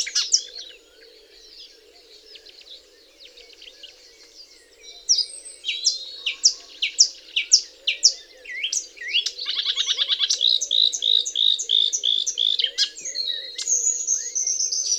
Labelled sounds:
Marsh Warbler (Acrocephalus palustris)
- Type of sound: song